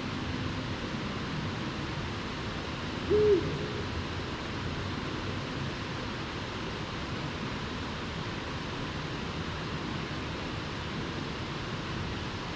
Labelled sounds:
Eurasian Eagle-Owl (Bubo bubo)